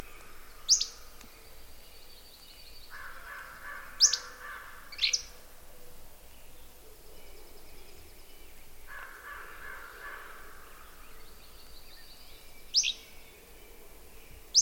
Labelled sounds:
Hammond's Flycatcher (Empidonax hammondii)
- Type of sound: song
- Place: Pueblo Mountain Park--up the road from the old Mountain Park Environmental Center office, United States
- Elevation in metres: 2070
- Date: 2006-05-31